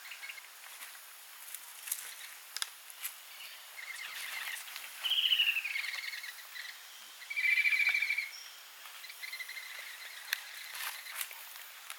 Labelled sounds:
Black-ringed White-eye (Zosterops anomalus)
- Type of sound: song
- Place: Tinggimoncong, Gowa Regency, South Sulawesi, Indonesia
- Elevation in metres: 1200
- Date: 2022-09-05 07:30